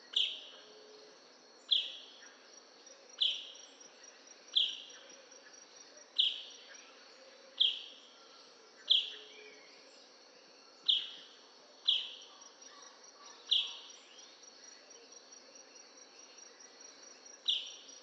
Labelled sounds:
Boat-billed Flycatcher (Megarynchus pitangua)
- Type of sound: dawn song